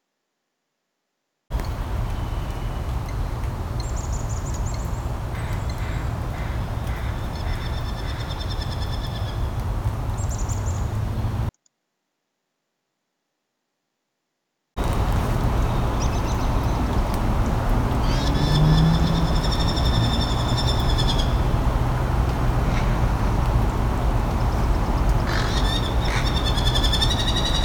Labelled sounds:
Merlin (Falco columbarius)
- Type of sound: call